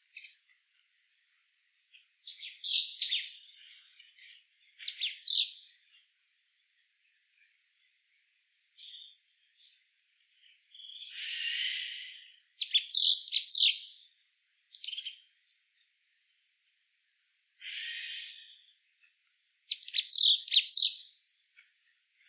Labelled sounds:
Marsh Tit (Poecile palustris)